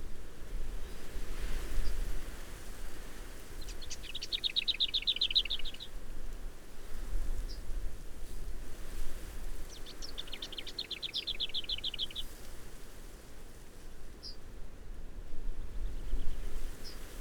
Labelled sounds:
Lesser Whitethroat (Curruca curruca)
- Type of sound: song